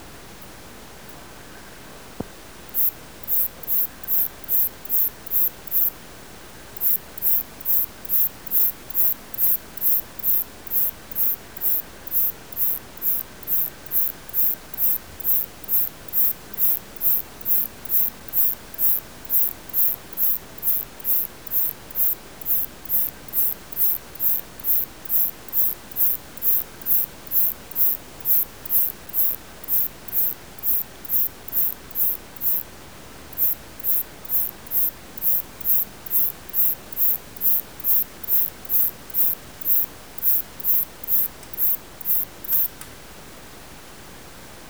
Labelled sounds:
Two-toothed Bush-cricket (Thyreonotus bidens)
- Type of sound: calling song
- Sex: male
- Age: adult
- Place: Jaen, Torre del Vinagre, Guadalquivir, N Cazorla, Spain
- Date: 1980-09-21
- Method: studio recording
- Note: Filename: thbi8007_125.wav; light: position-detection lamp; tape no.: R80-6